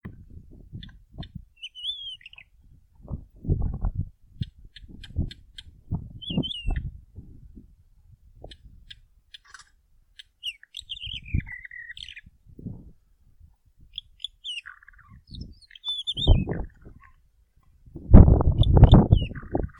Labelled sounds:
Red-rumped Wheatear (Oenanthe moesta)
- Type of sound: call, song
- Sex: male
- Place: Province de Boulemane, Fès-Meknès, Morocco
- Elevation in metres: 1700
- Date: 2016-03-06 09:20